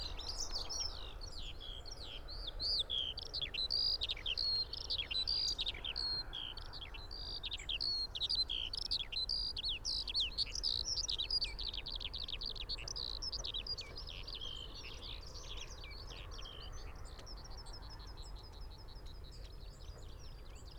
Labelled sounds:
Eurasian Skylark (Alauda arvensis)
- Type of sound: song
- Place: Ryedale District, (near Helperthorpe), North Yorkshire, England, United Kingdom
- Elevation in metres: 90
- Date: 2019-02-24 08:49